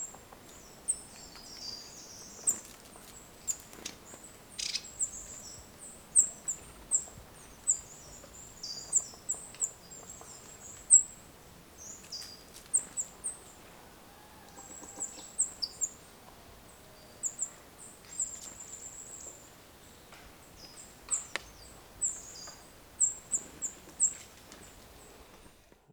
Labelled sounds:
Coal Tit (Periparus ater)
- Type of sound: call